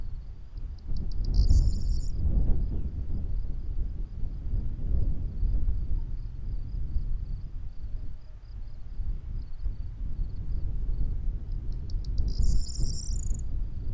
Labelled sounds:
Corn Bunting (Emberiza calandra)
- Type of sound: song
- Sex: male
- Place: Ala, Trentino, Trentino-South Tyrol, Italy
- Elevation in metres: 1400
- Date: 2020-06-20 08:45